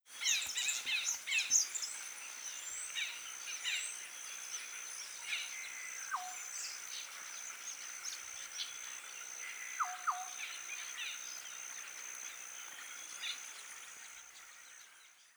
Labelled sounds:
Hartlaub's Babbler (Turdoides hartlaubii)
- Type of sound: call
- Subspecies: hartlaubii
- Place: Réserve de la Rusizi, Burundi
- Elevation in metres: 800
- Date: 2020-02-02 10:45
- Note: A few birds moving through inundated woodland